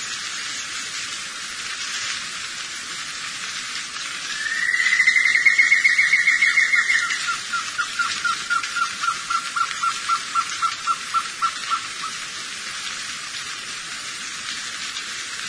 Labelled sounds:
Giant Antshrike (Batara cinerea)
- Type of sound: song